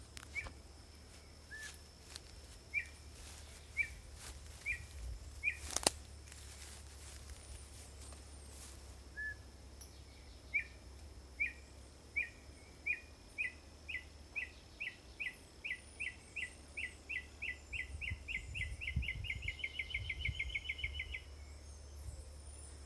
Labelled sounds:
Black-striped Sparrow (Arremonops conirostris)
- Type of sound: call, song
- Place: El Valle, Antón, Antón, Coclé Province, Panama
- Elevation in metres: 850
- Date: 2021-03-20 08:00